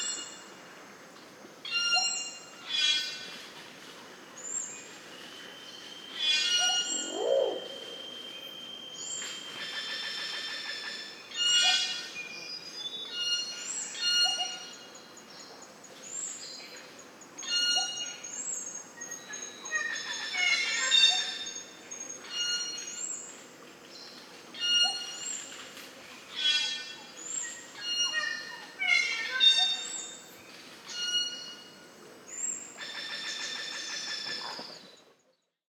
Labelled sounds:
Spangled Drongo (Dicrurus bracteatus)